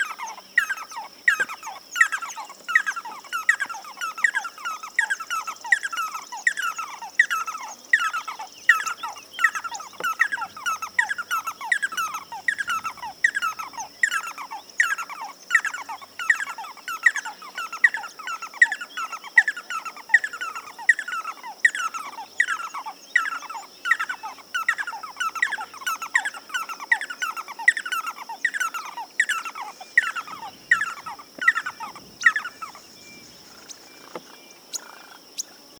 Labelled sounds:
Red-and-yellow Barbet (Trachyphonus erythrocephalus)
- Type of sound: song